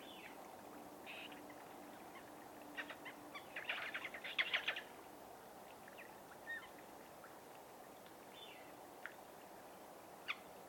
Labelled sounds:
Black-tailed Godwit (Limosa limosa)
- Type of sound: call